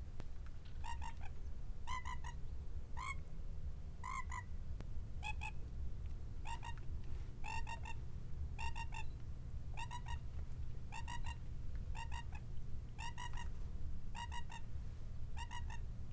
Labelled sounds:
Pheasant-tailed Jacana (Hydrophasianus chirurgus)
- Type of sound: alarm call